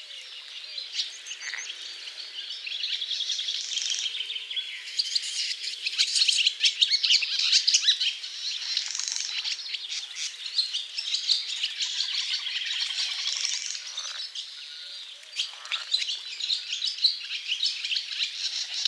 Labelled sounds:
Barn Swallow (Hirundo rustica)